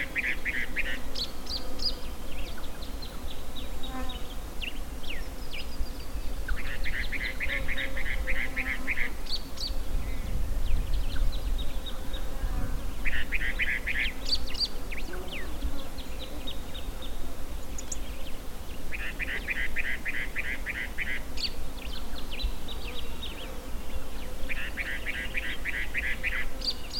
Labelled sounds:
Chalk-browed Mockingbird (Mimus saturninus)
- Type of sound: song